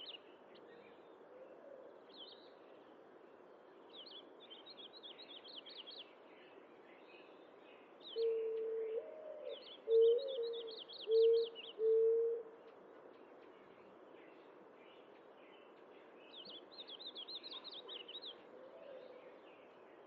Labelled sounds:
Mourning Dove (Zenaida macroura)
- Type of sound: song